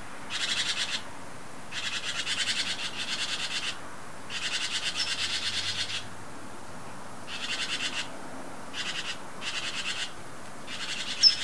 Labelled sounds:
Great Tit (Parus major)
- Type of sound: call